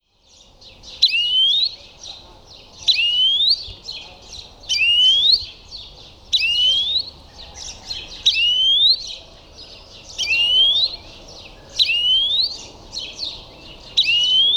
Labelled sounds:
European Greenfinch (Chloris chloris)
- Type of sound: call
- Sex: male
- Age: adult
- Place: Corigliano-Rossano, Province of Cosenza, Calabria, Italy
- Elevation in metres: 140
- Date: 2023-06-04 08:39